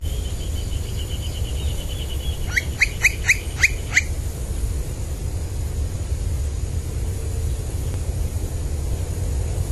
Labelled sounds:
Campo Flicker (Colaptes campestris)
- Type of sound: song
- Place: Ruta 31 Salto, Uruguay
- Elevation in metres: 80
- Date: 2014-01-04 11:30